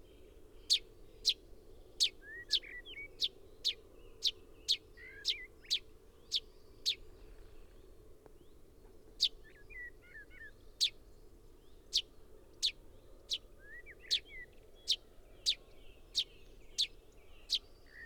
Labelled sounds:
Eurasian Tree Sparrow (Passer montanus)
- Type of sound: call